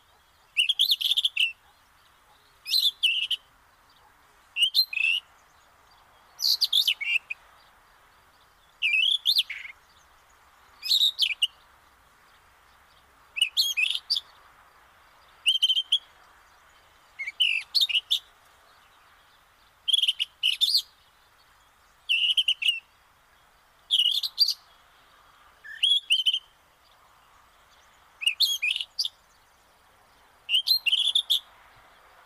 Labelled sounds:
Rufous-tailed Scrub Robin (Cercotrichas galactotes)
- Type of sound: song